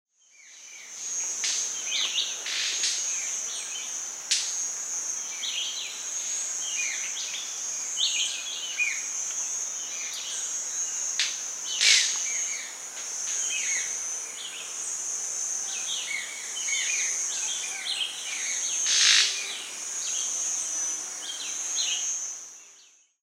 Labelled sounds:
Golden-collared Manakin (Manacus vitellinus)
- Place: Reserva Natural Cauquitá, Colombia
- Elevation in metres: 1100
- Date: 2023-05-13 13:00